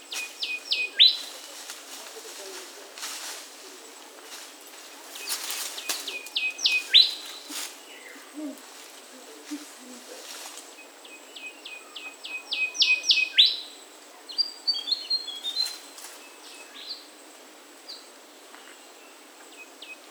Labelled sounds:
Yellow-throated Whistler (Pachycephala macrorhyncha)
- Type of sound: song